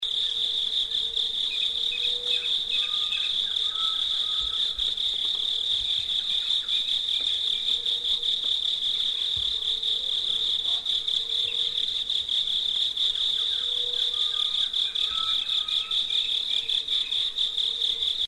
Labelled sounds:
Stripe-chested Antwren (Myrmotherula longicauda)
- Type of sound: song
- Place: Quebrada Upaquihua (Tarapoto) San Martin, Peru
- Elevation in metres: 400
- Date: 2007-09-20 10:00